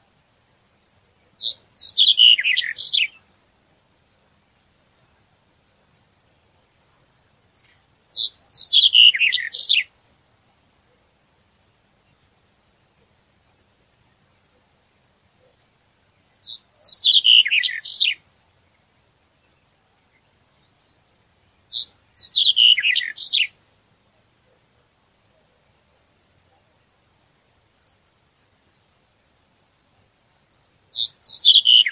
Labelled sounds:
Black-headed Bunting (Emberiza melanocephala)
- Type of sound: song